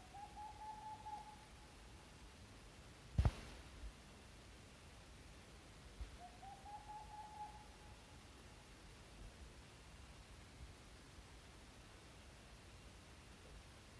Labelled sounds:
Boreal Owl (Aegolius funereus)
- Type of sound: song